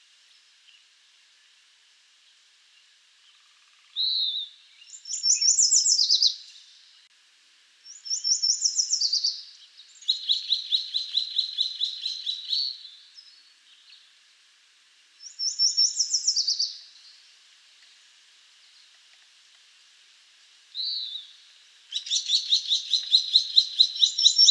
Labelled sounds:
American Yellow Warbler (Setophaga aestiva)
- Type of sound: song